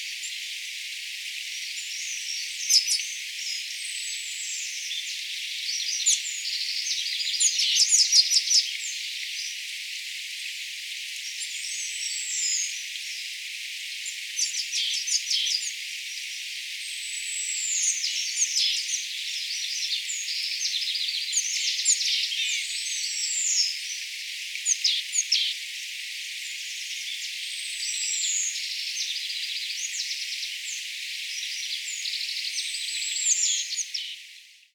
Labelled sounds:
Willow Tit (Poecile montanus)